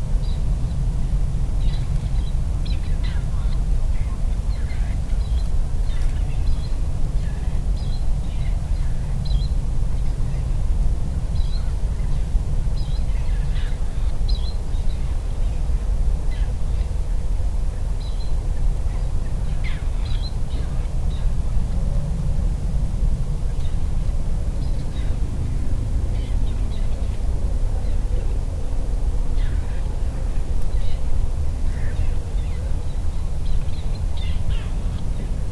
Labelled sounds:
Grey Partridge (Perdix perdix)
- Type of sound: call